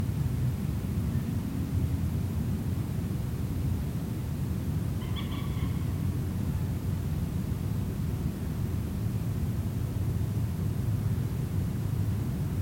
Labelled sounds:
Common Moorhen (Gallinula chloropus)
- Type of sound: nocturnal flight call
- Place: Kalmthout, Antwerpen, Vlaanderen, Belgium
- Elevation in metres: 20
- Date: 2020-08-21 02:00